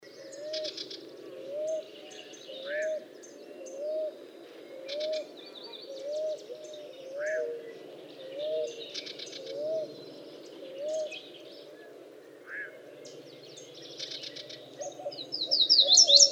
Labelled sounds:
Common Ground Dove (Columbina passerina)
- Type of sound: song
- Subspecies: pallescens
- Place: San Bernardino National Wildlife Refuge, Cochise County, Arizona, United States
- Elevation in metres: 1100
- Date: 2015-05-25 07:31
- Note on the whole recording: singing from exposed perch 15m up; "background" species have more decibels than Ground-Doves, so this is not a clean recording; first song is complete; Individual no 2 recorded today